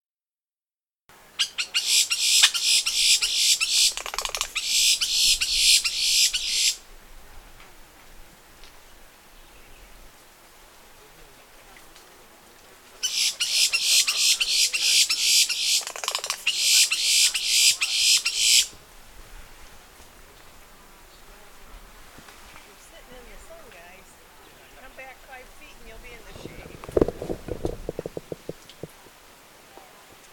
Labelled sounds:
Boat-tailed Grackle (Quiscalus major)
- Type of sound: song
- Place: Shark Valley Observation Tower, Everglades National Park, United States
- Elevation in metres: 0
- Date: 2023-04-01 10:30
- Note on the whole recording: Recorded with my ZOOM H5 Handy Recorder. High Pass Filter applied with Audacity. Bird in a hedge and it took quite a while before I could see the bird. Calling or Singing and at 01:48 we can gear wing flaps when the bird moving with in the hedge. At 01:51 we heard the bird again, this time a different sound. And at 03:08 the bird is going back to the same sound as in the start